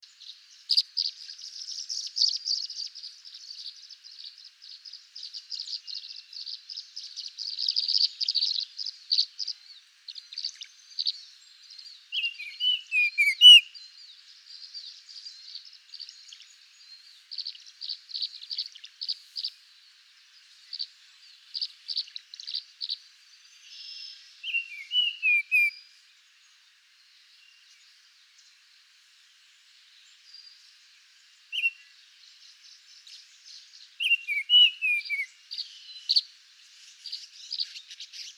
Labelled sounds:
Tree Swallow (Tachycineta bicolor)
- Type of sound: call, song
- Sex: male
- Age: adult
- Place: Magee Marsh - boardwalk, Lucas County, Ohio, United States
- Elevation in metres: 170
- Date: 2023-05-15 08:53
- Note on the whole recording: interval shortened at 1:01, after which a perched male "singing", joined near the end by a female (silent), after which the male became quiet